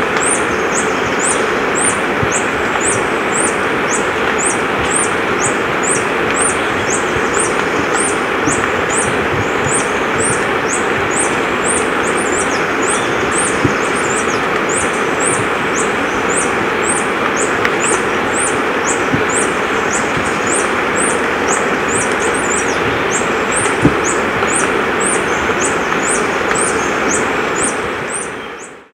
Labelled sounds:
Grey-chinned Hermit (Phaethornis griseogularis)
- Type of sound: song